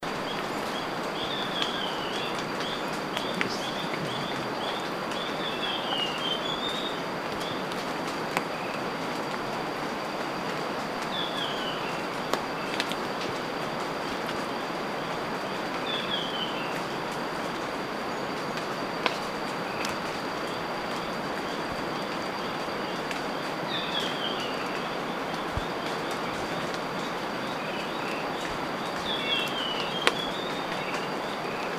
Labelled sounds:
Buff-throated Foliage-gleaner (Automolus ochrolaemus)
- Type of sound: song
- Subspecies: turdinus
- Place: trail to tepui above Yankuam lodge, Nangaritza, Zamora Chinchipe, Ecuador
- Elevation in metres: 1250
- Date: 2009-04-16 07:30
- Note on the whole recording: mp3 original recording format; subspecies identified by range